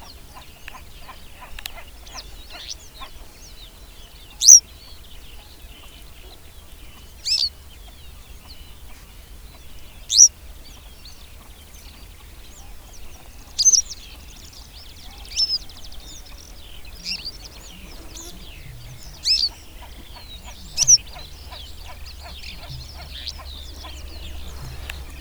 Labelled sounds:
Western Yellow Wagtail (Motacilla flava)
- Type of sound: call